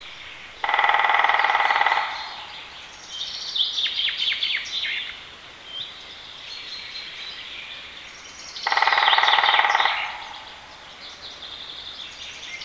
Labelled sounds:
Lesser Spotted Woodpecker (Dryobates minor)
- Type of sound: drumming
- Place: Akexeevka, Russian Federation
- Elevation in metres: 150
- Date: 2010-04-09